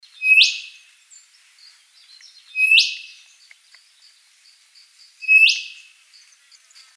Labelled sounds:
Lafresnaye's Vanga (Xenopirostris xenopirostris)
- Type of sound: call
- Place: Berenty Private Reserve, spiny forest, Madagascar
- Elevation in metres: 120
- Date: 2012-11-06